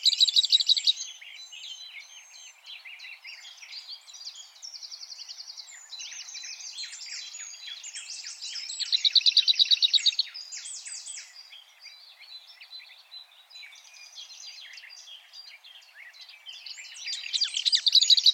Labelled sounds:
Lesser Whitethroat (Curruca curruca)
- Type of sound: song